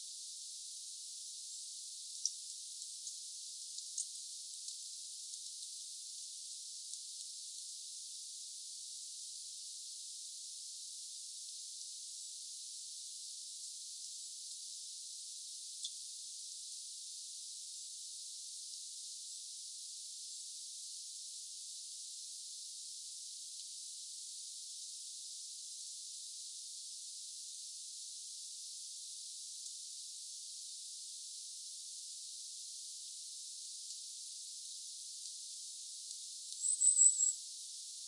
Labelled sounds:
Goldcrest (Regulus regulus)
- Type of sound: call